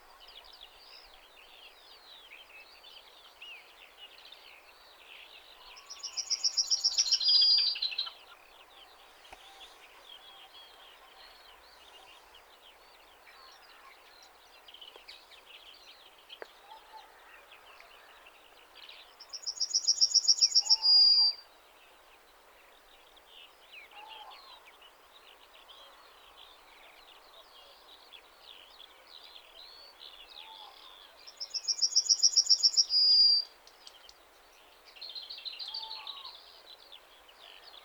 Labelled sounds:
Yellowhammer (Emberiza citrinella)
- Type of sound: song